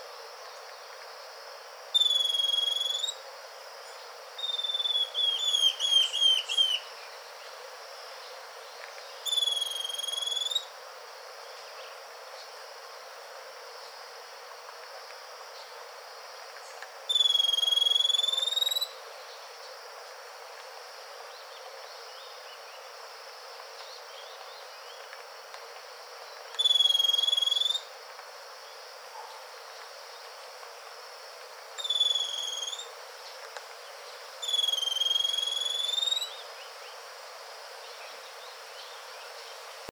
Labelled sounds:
Chestnut-crowned Becard (Pachyramphus castaneus)
- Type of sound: song